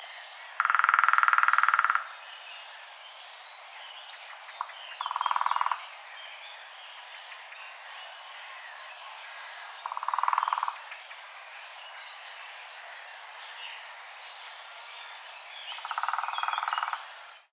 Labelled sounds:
Lesser Spotted Woodpecker (Dryobates minor)
- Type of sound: drumming
- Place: Gampelen, Erlach District, Canton of Bern, Switzerland
- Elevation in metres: 460
- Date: 2014-03-18 11:00